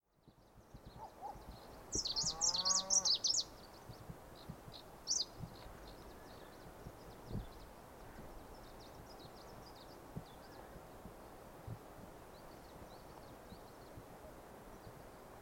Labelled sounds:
Greenish Warbler (Phylloscopus trochiloides)
- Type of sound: song
- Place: Tyup, Issyk-Kul Region, Kyrgyzstan
- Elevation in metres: 2300
- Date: 2019-07-31 07:30
- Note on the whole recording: Song from bird low in willow on edge of open larch forest